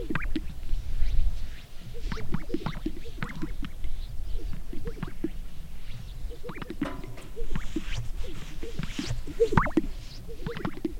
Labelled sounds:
Sage Grouse (Centrocercus urophasianus)
- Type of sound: song